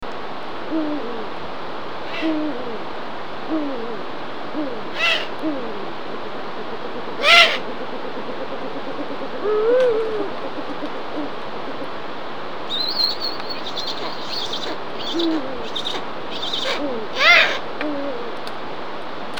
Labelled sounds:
Eurasian Eagle-Owl (Bubo bubo)
- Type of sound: call, song
- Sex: female, male
- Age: adult
- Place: Cavigliano, Locarno, Ticino, Switzerland
- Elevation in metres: 400
- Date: 2019-03-18 00:30
- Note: First duett male (song) and female (call), then male excited hooting and female song (only one note), followed by copulation call of the female and again duett male (song) and female (call). Recorded in the gorge of Isorno River (passiv acoustic monitoring with Song Meter SM4, Wildlife Acoustic Inc.)